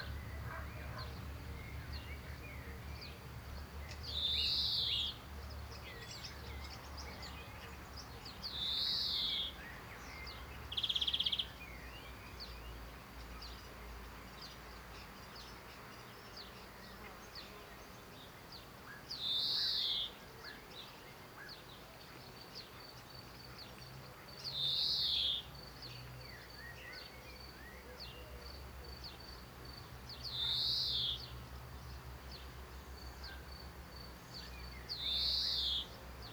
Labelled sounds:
European Greenfinch (Chloris chloris)